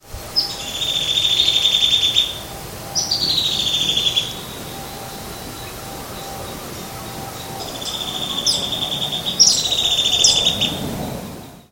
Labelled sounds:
Lesser Woodcreeper (Xiphorhynchus fuscus)
- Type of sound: song
- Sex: male
- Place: Serra da Cantareira State Park. São Paulo, Brazil
- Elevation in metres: 800
- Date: 2014-01-19 09:00
- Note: bird singing in the forest